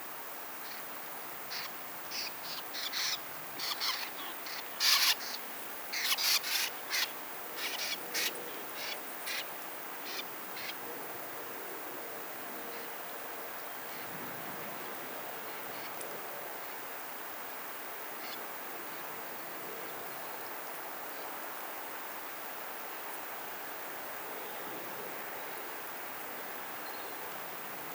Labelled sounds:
Jack Snipe (Lymnocryptes minimus)
- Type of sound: flight call
- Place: Gif-sur-Yvette, Essonne, Île-de-France, France
- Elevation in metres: 70
- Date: 2020-03-01 19:00
- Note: Flock of Jack Snipes (some of the more diffuse calls) including a few Common Snipes taking off at dusk. Also see other related recordings